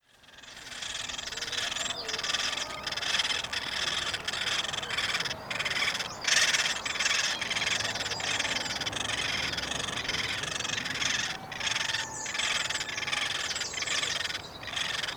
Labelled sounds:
Great Spotted Woodpecker (Dendrocopos major)
- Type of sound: begging call
- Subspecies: numidus
- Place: Ain Soltane, Ghardimaou, Gouvernorat de Jendouba, Tunisia
- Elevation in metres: 750
- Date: 2015-05-15 06:30
- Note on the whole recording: Pulli calling from a tree hole right after an adult left the nest